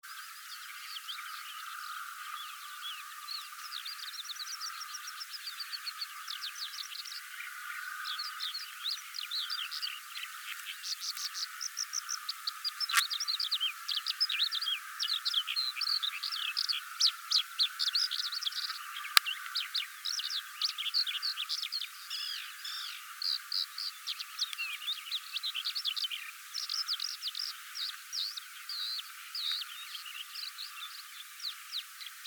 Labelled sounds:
White-winged Lark (Alauda leucoptera)
- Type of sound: song
- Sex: male
- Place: Yrgyz District, Aktobe, Kazakhstan
- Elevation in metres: 120
- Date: 2014-05-17 06:30